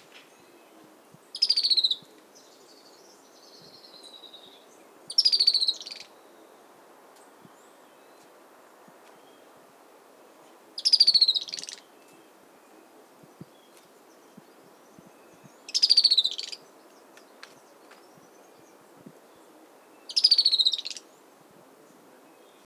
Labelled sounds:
Marcapata Spinetail (Cranioleuca marcapatae)
- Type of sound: song